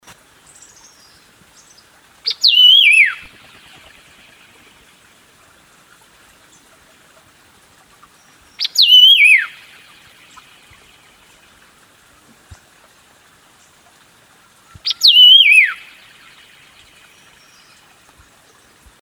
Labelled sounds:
Scaly Laughingthrush (Trochalopteron subunicolor)
- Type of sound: song
- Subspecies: subunicolor
- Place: Eaglenest Pass, Eaglenest WLS, Arunachal Pradesh, India
- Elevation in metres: 2800
- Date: 2017-05-03 13:30